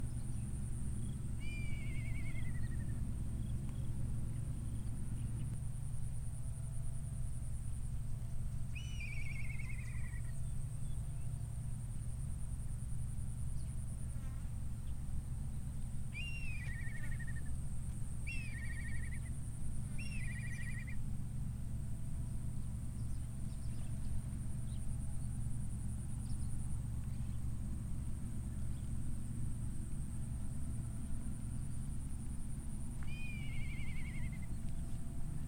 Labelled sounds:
Black Kite (Milvus migrans)
- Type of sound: call
- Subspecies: lineatus
- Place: Mae Sao, Mae Ai District, Chiang Mai, Thailand
- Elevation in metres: 460
- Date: 2023-11-09 13:00